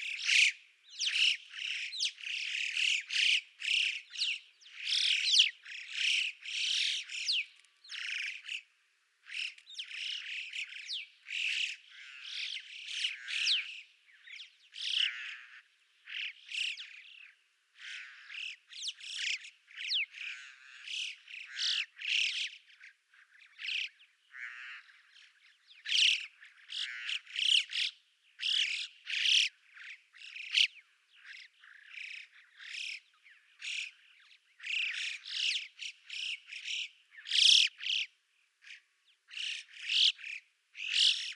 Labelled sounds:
Alpine Chough (Pyrrhocorax graculus)
- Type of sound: flight call